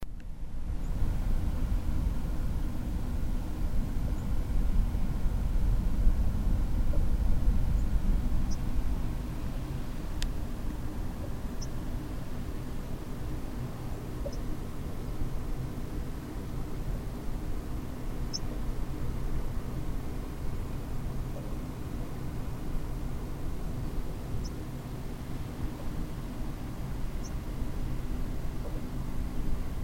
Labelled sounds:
Vesper Sparrow (Pooecetes gramineus)
- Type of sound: call
- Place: Kevin Rim, Toole County, Montana, United States
- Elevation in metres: 1200
- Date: 2015-08-10 07:02